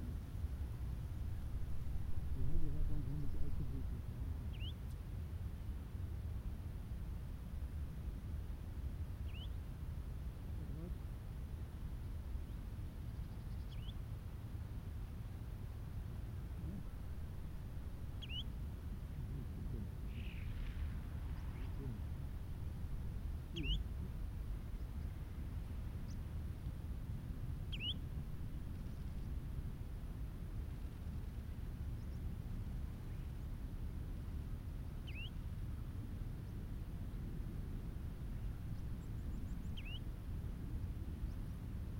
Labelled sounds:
Spotted Redshank (Tringa erythropus)
- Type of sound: flight call